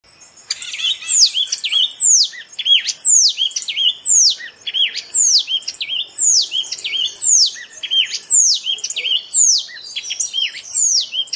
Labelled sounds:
Grey-headed Tanager (Eucometis penicillata)
- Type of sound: song
- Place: Reserva do Setor Sítio de Recreio Caraíbas-Goiânia, Goiás, Brazil
- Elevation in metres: 750
- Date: 2018-12-13 15:25